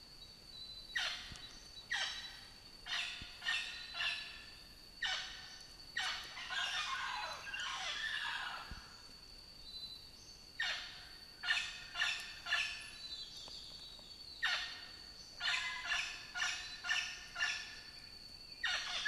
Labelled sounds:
Southern Mealy Amazon (Amazona farinosa)
- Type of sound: call